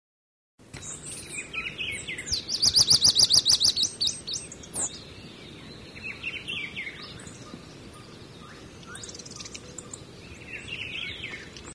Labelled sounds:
White-winged Brushfinch (Atlapetes leucopterus)
- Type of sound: call, song, semi-song
- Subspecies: dresseri
- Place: Loja: Tambo Negro 10 km E Macará, Ecuador
- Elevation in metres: 650
- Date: 1991-02-05 07:45